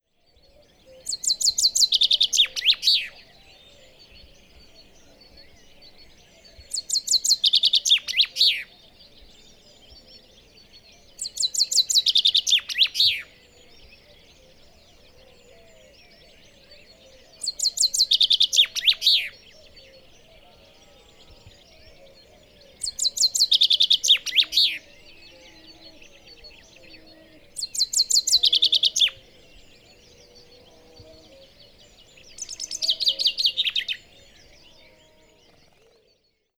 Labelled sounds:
Common Chaffinch (Fringilla coelebs)
- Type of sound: song
- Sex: male
- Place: Campo Charro (near Villalba de los Llanos), Salamanca, Castile and León, Spain
- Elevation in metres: 900
- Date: 2024-04-19 7:20
- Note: Male singing from a Holm oak. From the lack of some notes, it seems that the verses of the song are not yet 100%